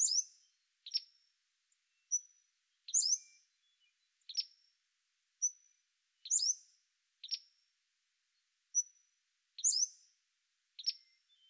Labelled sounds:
Pacific-slope Flycatcher (Empidonax difficilis)
- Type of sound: song